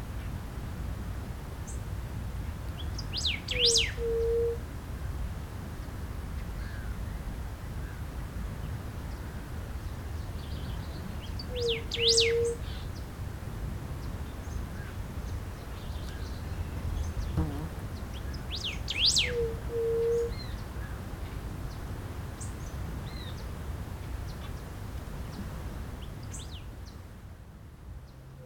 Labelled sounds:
Golden-billed Saltator (Saltator aurantiirostris)
- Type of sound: song